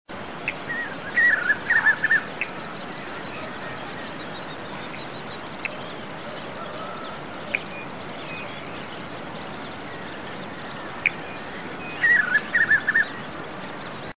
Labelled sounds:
Caatinga Puffbird (Nystalus maculatus)
- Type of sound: song
- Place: Gravatá, state of Pernambuco, Brazil
- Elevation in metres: 200
- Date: 2004-06-19 06:30
- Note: caatinga vegetation. Interval of about 30 s between sequences